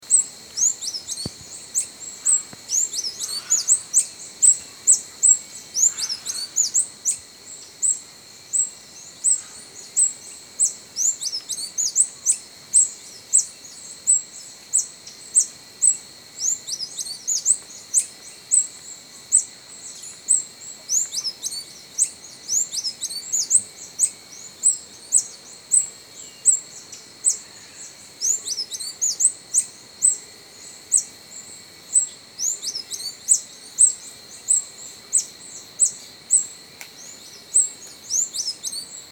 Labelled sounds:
Stripe-throated Hermit (Phaethornis striigularis)
- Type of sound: song
- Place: RNA El Paujil, Santander, Colombia
- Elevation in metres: 190
- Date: 2014-03-14 08:30
- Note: at lek